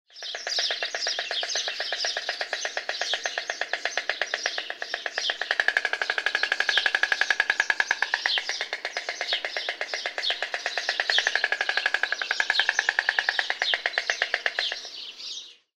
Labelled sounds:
White Stork (Ciconia ciconia)
- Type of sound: bill clappering
- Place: São João Baptista, Castelo de Vide, Portalegre, Portugal
- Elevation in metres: 320
- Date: 2018-05-07 11:00